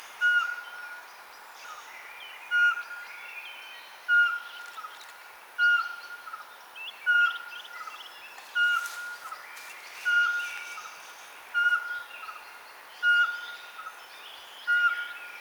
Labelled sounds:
Eurasian Pygmy Owl (Glaucidium passerinum)
- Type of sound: song
- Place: Gmina Chocianów, Polkowice County, Województwo dolnośląskie, Poland
- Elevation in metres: 160
- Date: 2022-03-26 18:00